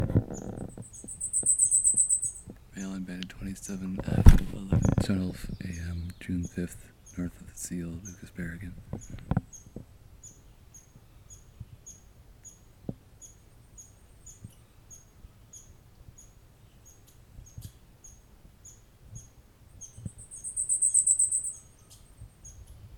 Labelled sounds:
Blackpoll Warbler (Setophaga striata)
- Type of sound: song
- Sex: male
- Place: Seal Island, Yarmouth County, Nova Scotia, Canada
- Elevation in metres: 10
- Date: 2016-06-05 11:12
- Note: Red Squirrel calling in the background. Recorded on Seal Island. Unbanded male #27 Zoom H2n